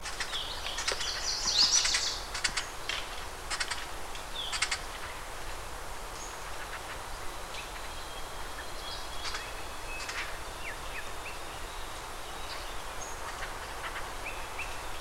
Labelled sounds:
Grey-barred Wren (Campylorhynchus megalopterus)
- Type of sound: call
- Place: Floripondio road, Volcan de Nieve, Jalisco, Mexico
- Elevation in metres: 2400
- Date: 2002-03-25 11:30
- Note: ID certainty 100%. (Archiv. tape 141 side B track 25 seq. A)